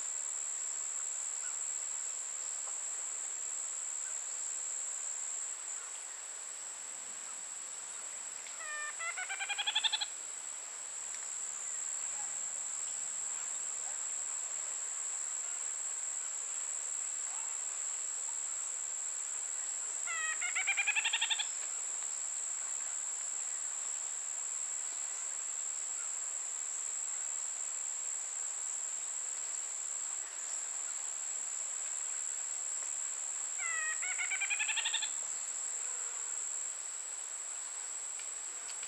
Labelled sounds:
Little Cuckoo (Coccycua minuta)